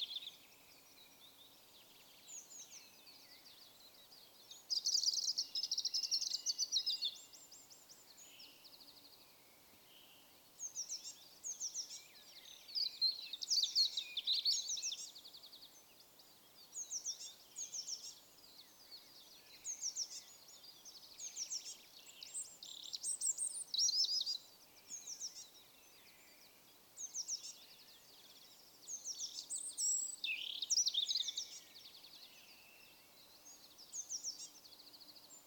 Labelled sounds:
European Robin (Erithacus rubecula)
- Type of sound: song